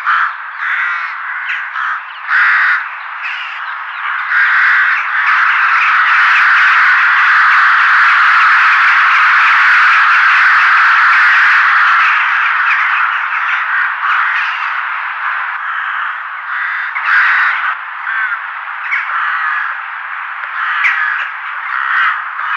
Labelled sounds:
Rook (Corvus frugilegus)